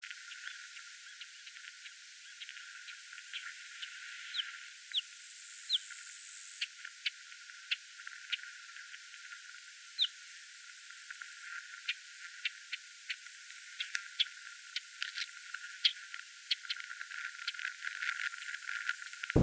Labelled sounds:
Isabelline Wheatear (Oenanthe isabellina)
- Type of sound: alarm call, call
- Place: Kazaly District, Kyzylorda Province, Kazakhstan
- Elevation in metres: 90
- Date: 2014-05-16 08:00